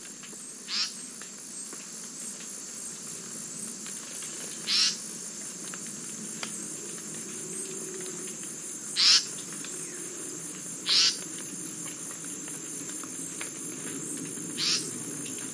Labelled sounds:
Moluccan Monarch (Symposiachrus bimaculatus)
- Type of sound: call
- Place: Foli, Halmahera, Indonesia
- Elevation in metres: 120
- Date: 2017-07-08 08:00